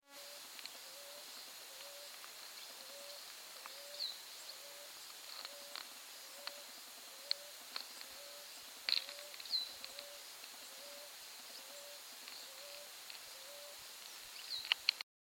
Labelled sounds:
Ruddy Ground Dove (Columbina talpacoti)
- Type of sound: song
- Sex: male
- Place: Belo Oriente, Minas Gerais, Brazil
- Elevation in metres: 260
- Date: 2014-03-17 15:00